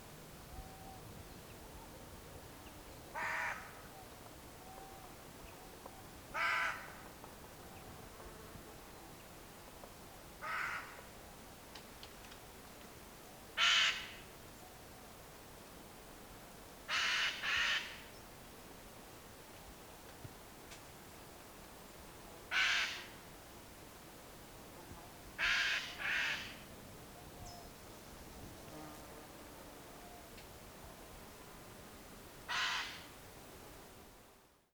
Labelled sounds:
Eurasian Jay (Garrulus glandarius)
- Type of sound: call